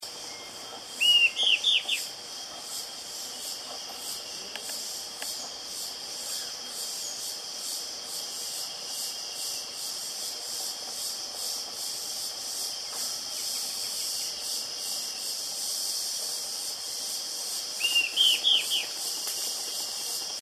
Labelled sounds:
Yellow-crowned Elaenia (Myiopagis flavivertex)
- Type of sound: call
- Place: El Retorno, El Retorno, Guaviare, Colombia
- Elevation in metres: 200
- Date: 2016-01-31 07:00